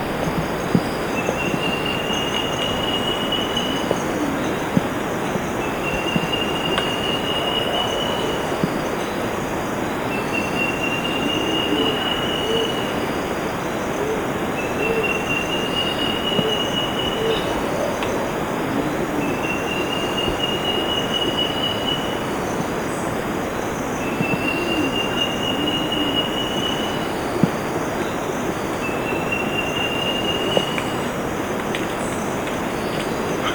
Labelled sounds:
Moluccan Drongo-Cuckoo (Surniculus musschenbroeki)
- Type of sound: call, song
- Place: Dumoga Bone National Park, Sulawesi, Indonesia
- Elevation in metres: 1300
- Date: 1997-07-24